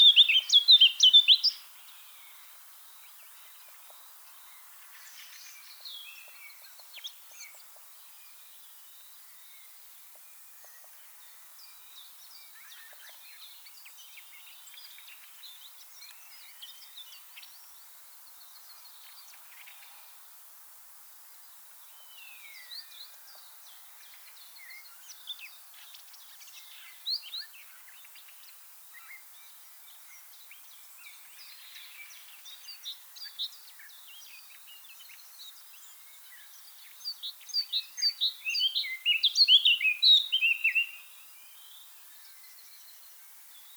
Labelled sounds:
Eurasian Blackcap (Sylvia atricapilla)
- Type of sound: song